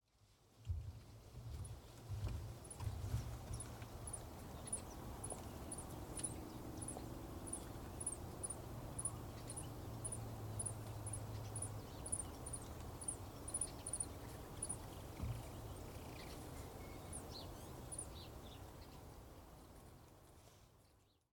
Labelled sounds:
Common Chiffchaff (Phylloscopus collybita)
- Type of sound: call
- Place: Sentina Natural Regional Reserve, San Benedetto del Tronto, AP, Italy
- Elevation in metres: 0
- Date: 2022-03-26 09:00
- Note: High pitched call usually uttered right before song, here uttered without song